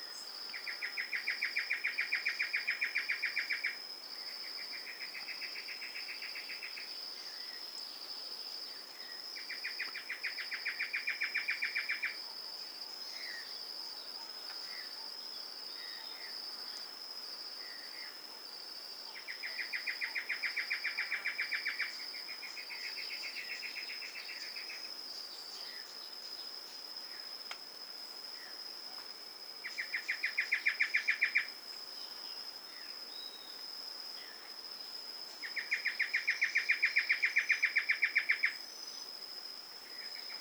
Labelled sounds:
Black-hooded Antwren (Formicivora erythronotos)
- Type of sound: song